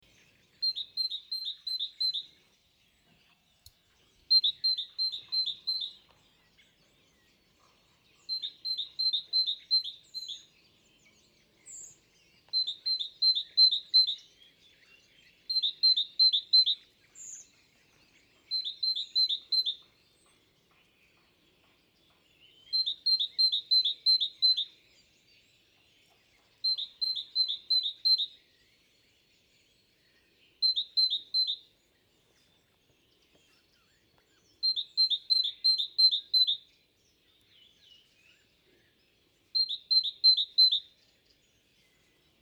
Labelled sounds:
Great Tit (Parus major)
- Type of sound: song
- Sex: male
- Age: adult
- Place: Helgøya, Ringsaker, Hedmark, Norway
- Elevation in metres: 280
- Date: 2022-04-18 12:24